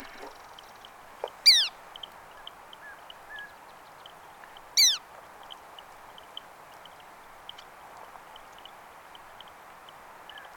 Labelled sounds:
Stout-billed Cinclodes (Cinclodes excelsior)
- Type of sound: call
- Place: Parque Nacional Cajas, Azuay, Ecuador
- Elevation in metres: 3200
- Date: 2010-12-30